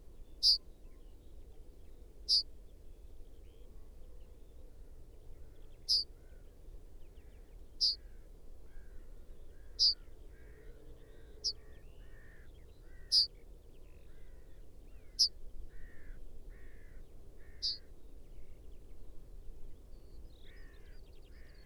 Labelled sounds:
Yellowhammer (Emberiza citrinella)
- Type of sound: call